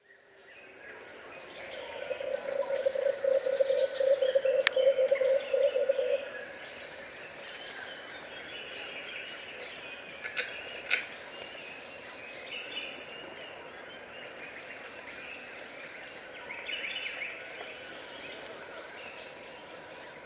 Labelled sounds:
Red Collared Dove (Streptopelia tranquebarica)
- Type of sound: song
- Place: Huai Kha Khaeng Wildlife Sanctuary, Nakhon Sawan, Thailand
- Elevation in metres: 220
- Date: 2014-07-16 08:00